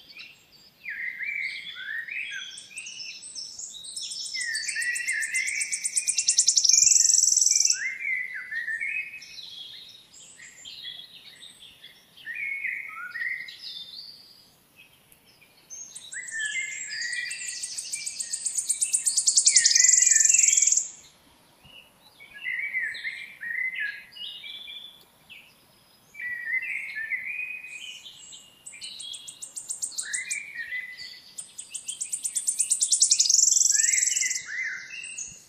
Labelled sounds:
Wood Warbler (Phylloscopus sibilatrix)
- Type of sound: song